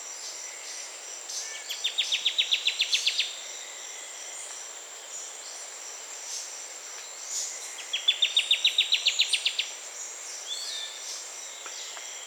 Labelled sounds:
Pacific Antwren (Myrmotherula pacifica)
- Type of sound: song
- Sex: male
- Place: Rio Claro reserve, San Francisco, Antioquia, Colombia
- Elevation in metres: 320
- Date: 2018-07-10 06:00